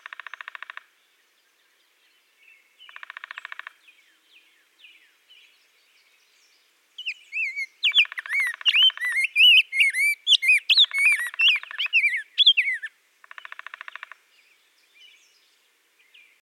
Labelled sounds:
Rose-breasted Grosbeak (Pheucticus ludovicianus)
- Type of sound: song